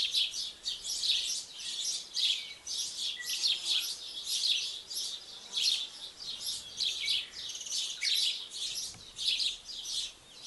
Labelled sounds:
House Sparrow (Passer domesticus)